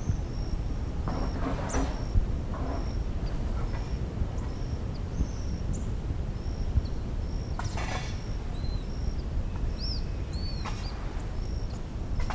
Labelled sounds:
Rufous-thighed Kite (Harpagus diodon)
- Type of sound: song